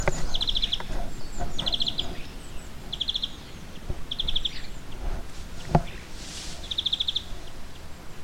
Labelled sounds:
European Greenfinch (Chloris chloris)
- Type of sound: call
- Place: Great Britain (near Water End), Hertfordshire, England, United Kingdom
- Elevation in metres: 100
- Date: 2021-01-10 08:30